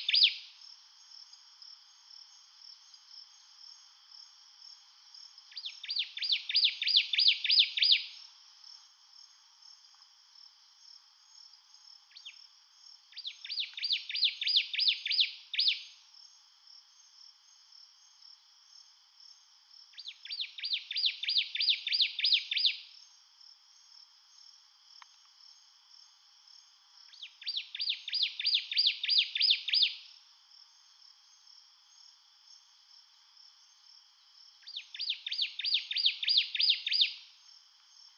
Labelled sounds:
Evergreen Forest Warbler (Bradypterus lopezi)
- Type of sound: song